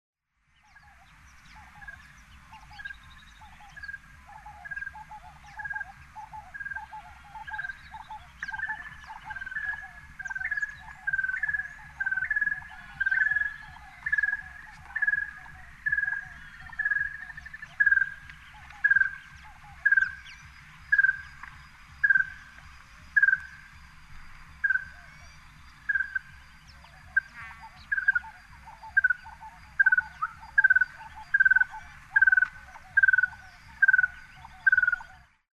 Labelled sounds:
Yellow-fronted Tinkerbird (Pogoniulus chrysoconus)
- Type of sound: song
- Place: Bawku West, Upper East Region, Ghana
- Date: 2022-03-14 08:00